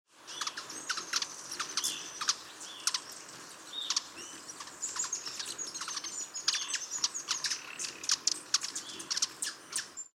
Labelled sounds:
Rufous-tailed Hummingbird (Amazilia tzacatl)